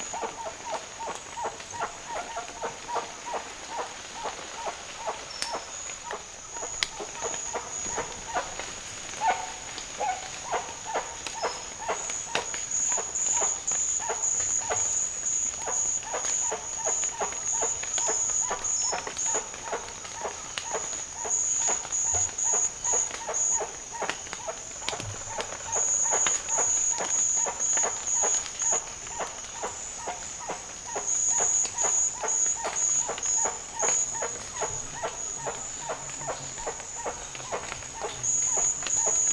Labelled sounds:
Spix's Guan (Penelope jacquacu)
- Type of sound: call